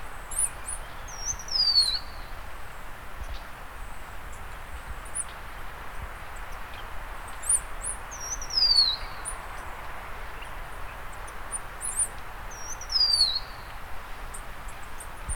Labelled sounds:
Chestnut-bellied Mountain Tanager (Dubusia castaneoventris)
- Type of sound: song